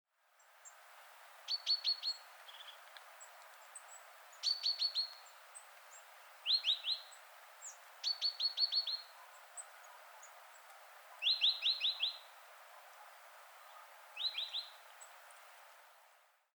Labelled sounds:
Great Tit (Parus major)
- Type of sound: call
- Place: Gmina Lipowiec Kościelny, Mława County, Masovian Voivodeship, Poland
- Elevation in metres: 160
- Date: 2013-12-22 10:00